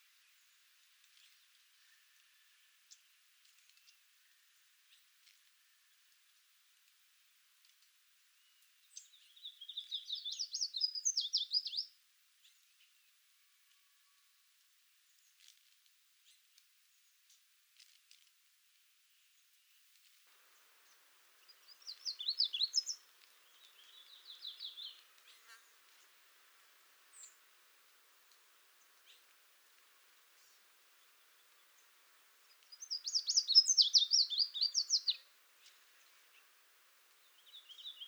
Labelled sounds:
Red-faced Warbler (Cardellina rubrifrons)